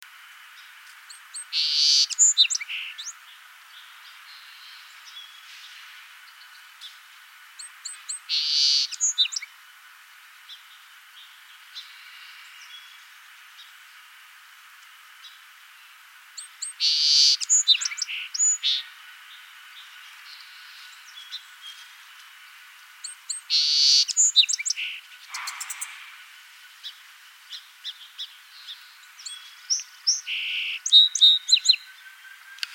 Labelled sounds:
Song Sparrow (Melospiza melodia)
- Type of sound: call, song
- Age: adult
- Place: Willamette Bluff, North Portland, Multnomah County, Oregon, United States
- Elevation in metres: 50
- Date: 2019-03-04 11:39